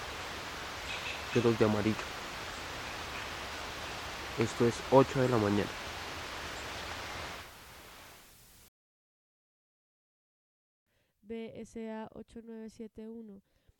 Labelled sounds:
Southern Mountain Cacique (Cacicus chrysonotus)